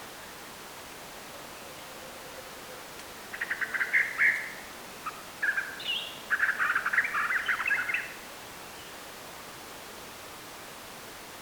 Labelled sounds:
Little Greenbul (Eurillas virens)